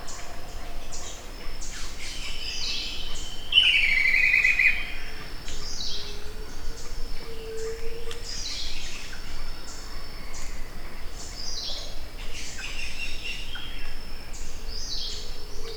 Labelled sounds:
Ivory-billed Woodcreeper (Xiphorhynchus flavigaster)
- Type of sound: song